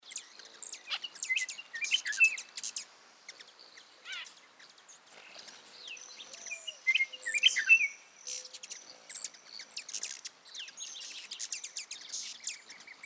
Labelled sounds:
Scott's Oriole (Icterus parisorum)
- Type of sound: call, song
- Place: Portal, Arizona, United States
- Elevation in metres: 1400
- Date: 2013-04-23 07:06